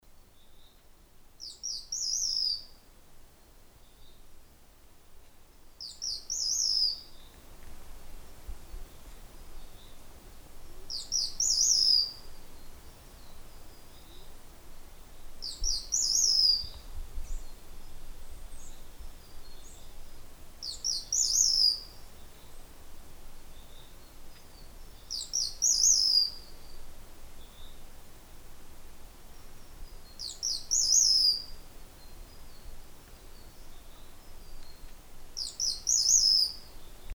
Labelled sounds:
Sulawesi Bush Warbler (Locustella castanea)
- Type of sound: song
- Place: Wolo, Kolaka Regency, South East Sulawesi, Indonesia
- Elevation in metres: 2000
- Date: 2018-09-20 16:50
- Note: Novel song type. This could be a new taxon. Playback experiments suggested that this taxon makes two song types, one of which is similar to those from other parts of Sulawesi, the other being this song. It is possible that the two song types are made by different members of a pair, but this requires confirmation